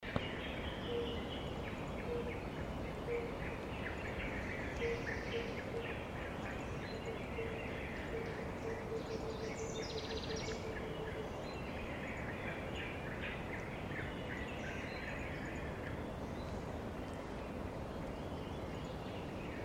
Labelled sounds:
Tambourine Dove (Turtur tympanistria)
- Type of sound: song
- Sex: female, male
- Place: Thigiri Forest, Nairobi, Kenya
- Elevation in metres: 1700
- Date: 2015-04-25 16:30